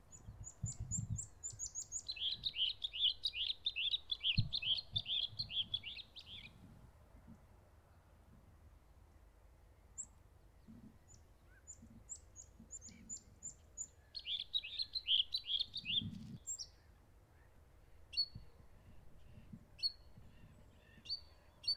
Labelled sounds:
Bluethroat (Luscinia svecica)
- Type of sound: song
- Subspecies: cyanecula
- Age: adult
- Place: Majetín, Olomouc District, Olomouc Region, Czech Republic
- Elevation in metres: 200
- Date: 2024-03-23 07:00